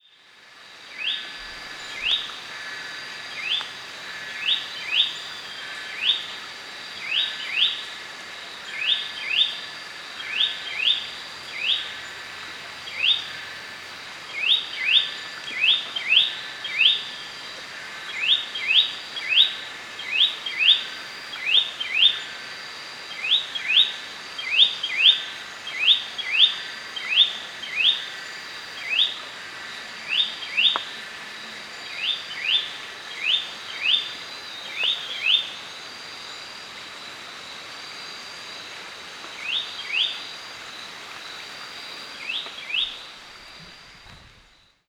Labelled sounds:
Horsfield's Babbler (Malacocincla sepiaria)
- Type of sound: song
- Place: Borneo Highlands Resort, Sarawak, Malaysia
- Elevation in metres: 950
- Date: 2018-06-28 10:26